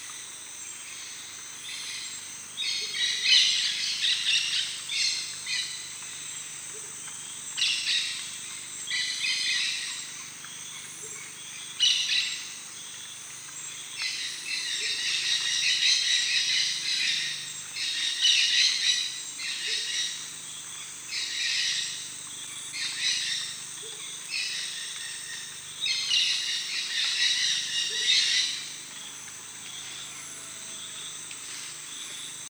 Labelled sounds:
Dusky-headed Parakeet (Aratinga weddellii)
- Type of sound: call